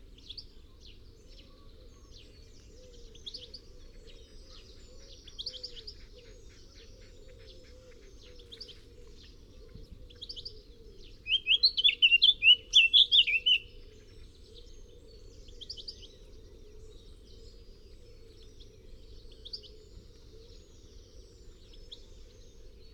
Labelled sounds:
Eurasian Blackcap (Sylvia atricapilla)
- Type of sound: song